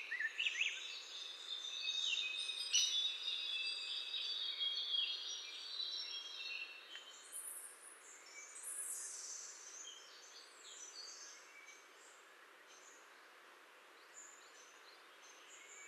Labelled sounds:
Hairy Woodpecker (Leuconotopicus villosus)
- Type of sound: call